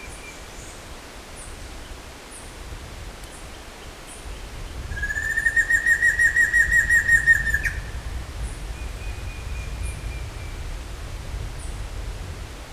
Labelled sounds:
Giant Antshrike (Batara cinerea)
- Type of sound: song